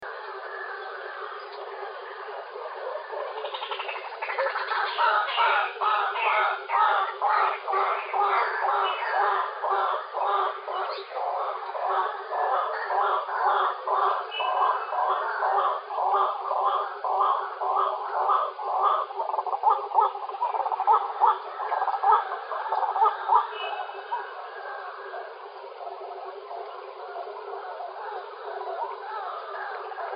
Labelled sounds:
White-breasted Waterhen (Amaurornis phoenicurus)
- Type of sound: call, song
- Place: Aldona, North Goa, Goa, India
- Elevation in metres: 0
- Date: 2012-05-22 18:49